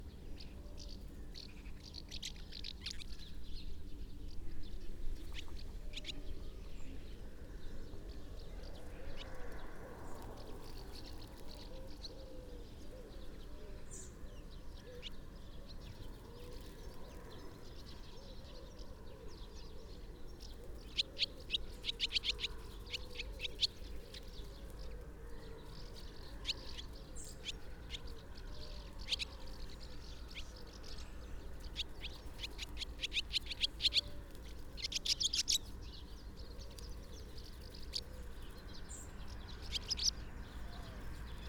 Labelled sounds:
Barn Swallow (Hirundo rustica)
- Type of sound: call
- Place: Ryedale District (near Helperthorpe), North Yorkshire, England, United Kingdom
- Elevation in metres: 80
- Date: 2016-08-31 06:40